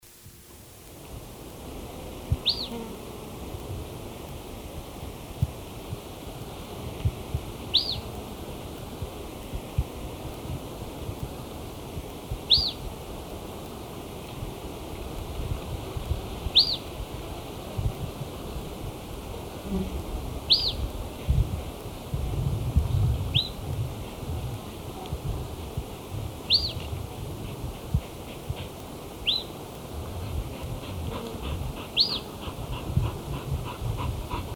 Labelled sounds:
Sierran Elaenia (Elaenia pallatangae)
- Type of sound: call
- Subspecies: pallatangae
- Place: Imbabura: Hda La Florida, Ecuador
- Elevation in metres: 2130
- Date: 2002-09-09 11:00